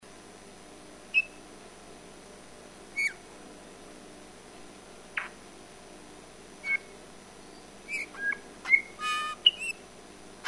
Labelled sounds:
Eurasian Bullfinch (Pyrrhula pyrrhula)
- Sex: male
- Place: Cerdido-Galicia, Spain
- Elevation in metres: 200
- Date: 2006-04-05 18:15
- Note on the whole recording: Hard to hear it soft and deep song. Areas of Atlantic forest. Dificil de oir su canto suave y profundo. Zonas de bosque atlántico